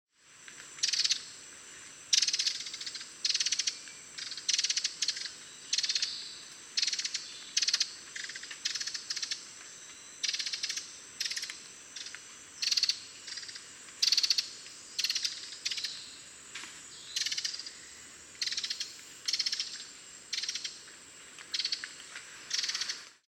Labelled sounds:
White-breasted Wood Wren (Henicorhina leucosticta)